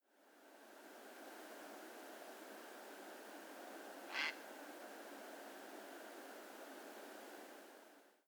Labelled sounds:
Grey Heron (Ardea cinerea)
- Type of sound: flight call, nocturnal flight call
- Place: Tychy Hetmańska (near Tychy), Tychy, śląskie, Poland
- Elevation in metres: 260
- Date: 2020-08-01 03:49